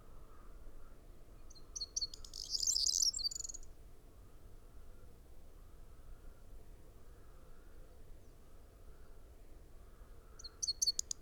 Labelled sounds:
Corn Bunting (Emberiza calandra)
- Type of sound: song